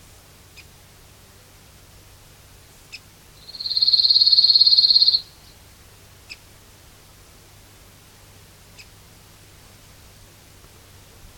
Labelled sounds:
Cirl Bunting (Emberiza cirlus)
- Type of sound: song